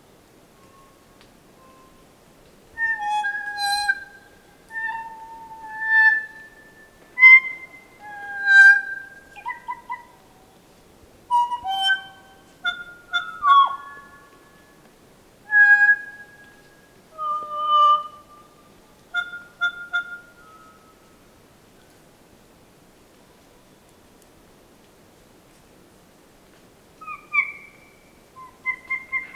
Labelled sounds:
North Island Kokako (Callaeas wilsoni)